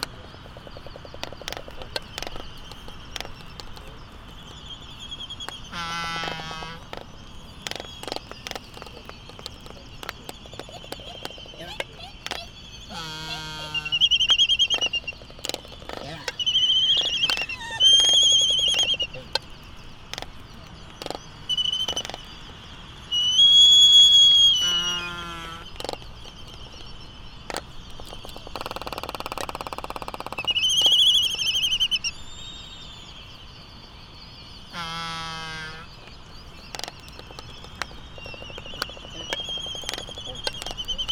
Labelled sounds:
Laysan Albatross (Phoebastria immutabilis)